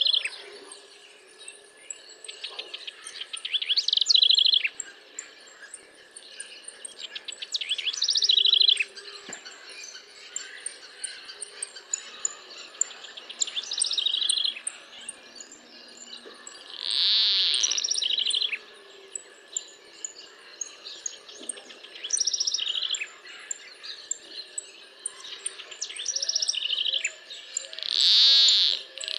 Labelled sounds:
White-tipped Plantcutter (Phytotoma rutila)
- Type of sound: song